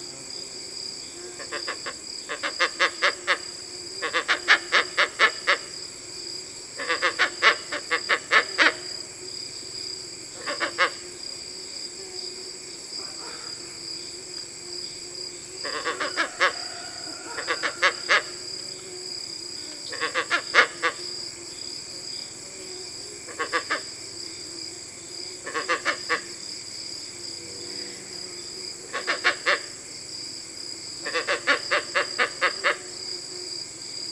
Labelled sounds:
Blyth's Hornbill (Rhyticeros plicatus)
- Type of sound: call